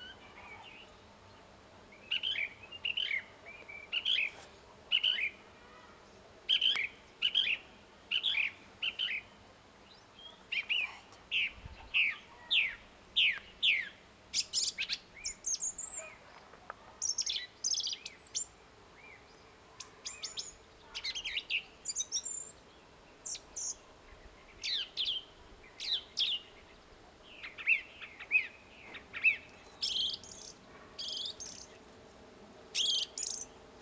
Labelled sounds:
Song Thrush (Turdus philomelos)
- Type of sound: song